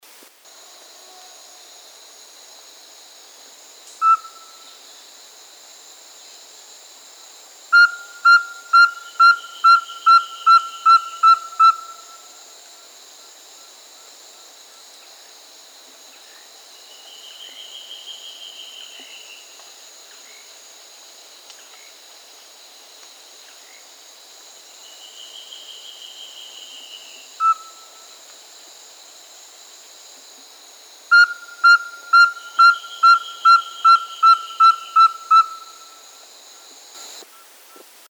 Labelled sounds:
Rusty-belted Tapaculo (Liosceles thoracicus)
- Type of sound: song
- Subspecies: dugandi
- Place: PNN Amacaycau, Leticia, Amazonas, Colombia
- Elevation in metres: 110